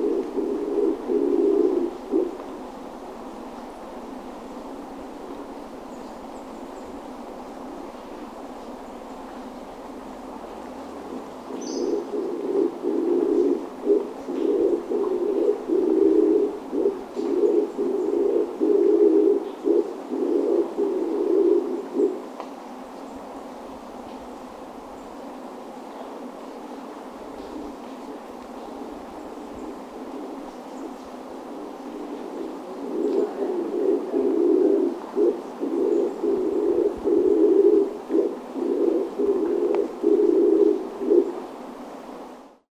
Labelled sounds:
Bolle's Pigeon (Columba bollii)
- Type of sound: song